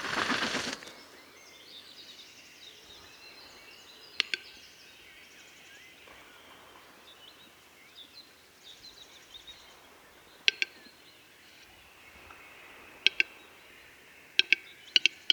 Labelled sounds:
Western Capercaillie (Tetrao urogallus)
- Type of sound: song